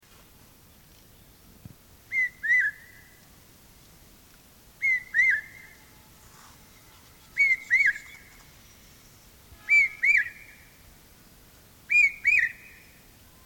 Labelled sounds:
Large Hawk-Cuckoo (Hierococcyx sparverioides)
- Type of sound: song
- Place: Darjeeling, West Benghal, India
- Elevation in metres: 2100
- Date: 2003-04-16 09:30